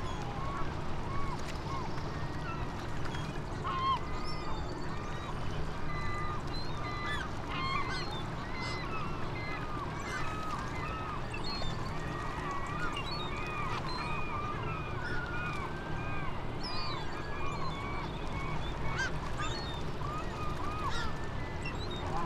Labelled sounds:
Short-billed Gull (Larus brachyrhynchus)
- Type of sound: call